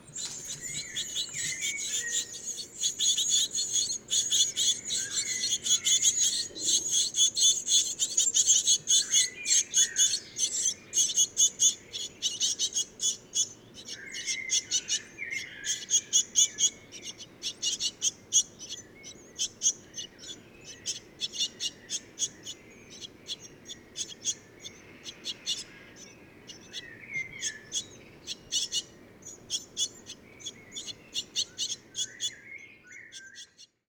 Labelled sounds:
Great Tit (Parus major)
- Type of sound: begging call
- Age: nestling
- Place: Chassey, Côte-d'Or, Bourgogne-Franche-Comté, France
- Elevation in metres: 311
- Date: 2020-05-13 09:00
- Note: Feeding by adults (Parus major) in the birdhouse. Chicks recorded with a parabolic system at around 6m